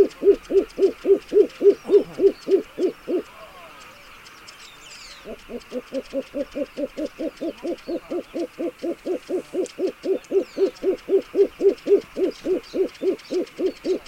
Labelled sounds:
Speckled Pigeon (Columba guinea)
- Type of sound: song